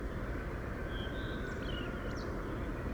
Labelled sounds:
Western Yellow Wagtail (Motacilla flava)
- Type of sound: nocturnal flight call
- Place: Saint-Junien, Haute-Vienne, Nouvelle-Aquitaine, France
- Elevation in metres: 220
- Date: 2022-04-18 05:59